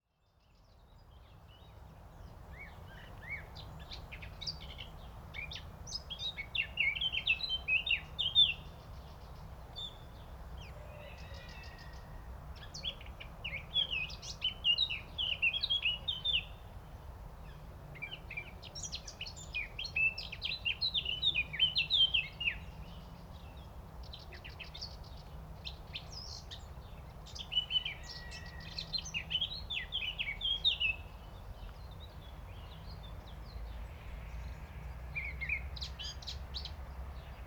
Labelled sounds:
Eurasian Blackcap (Sylvia atricapilla)
- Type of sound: song
- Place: Pirineus - Montnegre (near Sant Boi de Llobregat), Barcelona, Catalunya, Spain
- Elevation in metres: 80
- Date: 2021-03-06 07:30